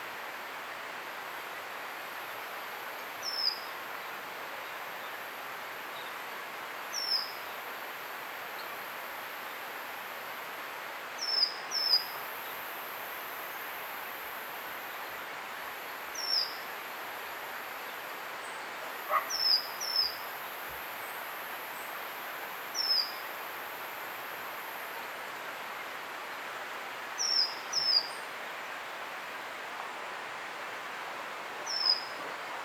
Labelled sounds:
Orange-bellied Euphonia (Euphonia xanthogaster)
- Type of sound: song
- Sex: male
- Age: adult
- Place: Otongachi Reserve, Ecuador
- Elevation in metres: 850
- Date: 2023-07-11 17:00
- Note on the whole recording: Change of the song at 1:49